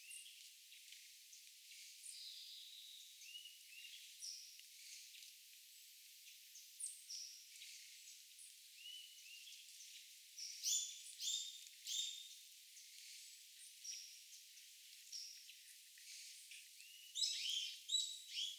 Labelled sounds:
Zimmer's Flatbill (Tolmomyias assimilis)
- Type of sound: song